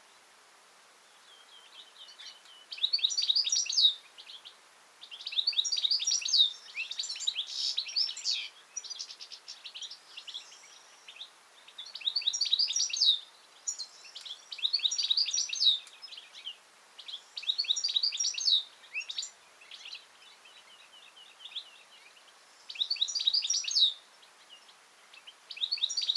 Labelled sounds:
European Goldfinch (Carduelis carduelis)